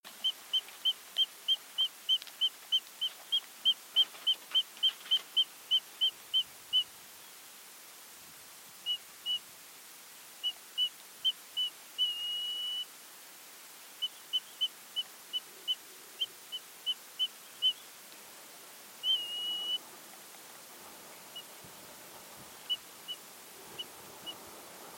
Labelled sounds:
Double-banded Courser (Rhinoptilus africanus)
- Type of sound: call
- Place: Cradock, Stormberg District, Eastern Cape, South Africa
- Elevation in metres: 1100
- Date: 2015-08-02 14:00
- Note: Bird calling on a dry Karoo plain amongst small Karoo bushes